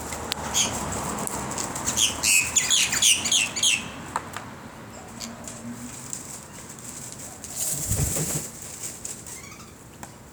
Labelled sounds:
Australian White Ibis (Threskiornis molucca)
- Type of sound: call